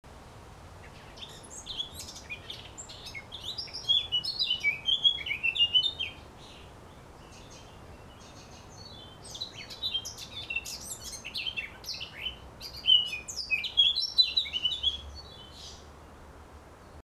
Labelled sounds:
Eurasian Blackcap (Sylvia atricapilla)
- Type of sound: song
- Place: Warszawa, Wyścigi, Poland
- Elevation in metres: 100
- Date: 2012-05-23 09:47